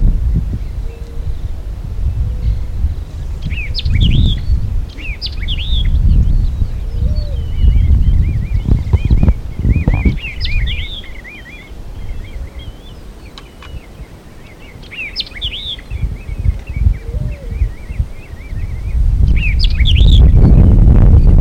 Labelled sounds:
White-eyed Vireo (Vireo griseus)
- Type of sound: song